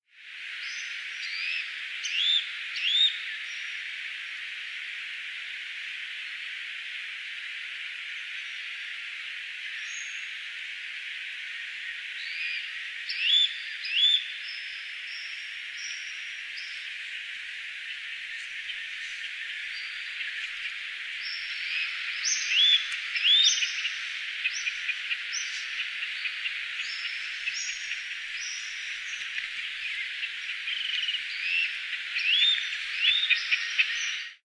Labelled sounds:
Zimmer's Flatbill (Tolmomyias assimilis)